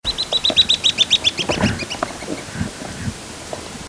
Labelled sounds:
Straight-billed Earthcreeper (Ochetorhynchus ruficaudus)
- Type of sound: song
- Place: Salta: Los Colorados (5), PN Cardones, Argentina
- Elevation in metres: 2800
- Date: 2019-11-17 06:40